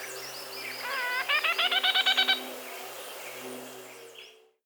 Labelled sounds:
Little Cuckoo (Coccycua minuta)
- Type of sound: call
- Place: Mana Dulce, Cundinamarca, Colombia
- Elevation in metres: 380
- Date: 2020-06-12 08:30